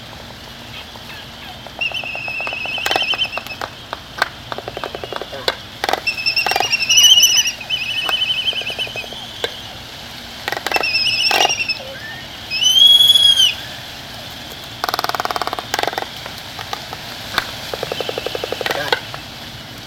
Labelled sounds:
Laysan Albatross (Phoebastria immutabilis)